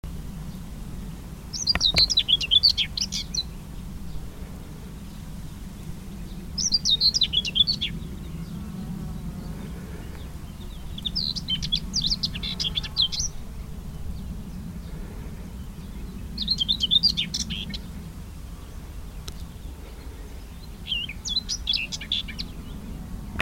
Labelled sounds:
Common Whitethroat (Curruca communis)
- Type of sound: song
- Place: Somogysárd, Kaposvári, Somogy County, Hungary
- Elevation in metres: 20
- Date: 2017-05-14 08:30
- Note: next to accommodation road from scrogs